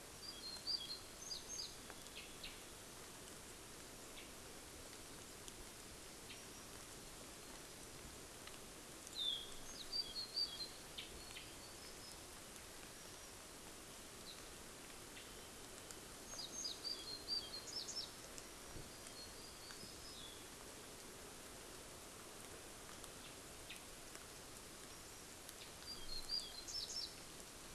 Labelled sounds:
Townsend's Warbler (Setophaga townsendi)
- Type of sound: song
- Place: Alder Island, Haida Gwaii, British Columbia, Canada
- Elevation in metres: 30
- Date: 2012-04-30 06:00
- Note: No modifications of recording made with SM2